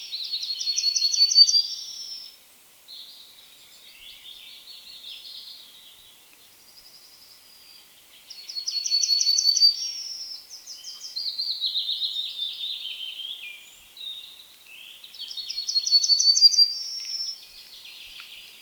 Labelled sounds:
Yellowhammer (Emberiza citrinella)
- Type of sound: song